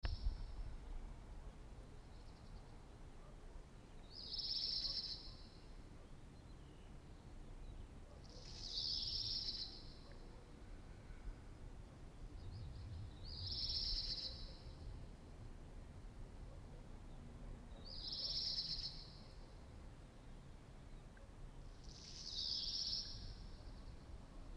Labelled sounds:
Black Redstart (Phoenicurus ochruros)
- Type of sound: song
- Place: Leszno, Leszno, wielkopolskie, Poland
- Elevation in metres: 100
- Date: 2019-06-26 03:00